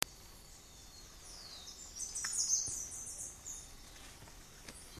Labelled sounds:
White-lored Warbler (Myiothlypis conspicillata)
- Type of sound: flight call, song
- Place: RNA El Dorado, Sierra de Santa Marta, Magdalena, Colombia
- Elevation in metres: 1800